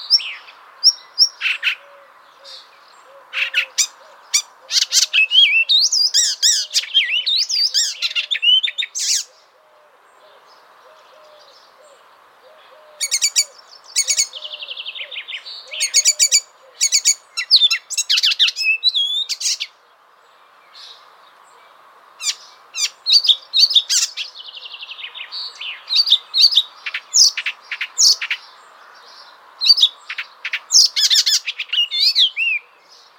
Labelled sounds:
Icterine Warbler (Hippolais icterina)
- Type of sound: song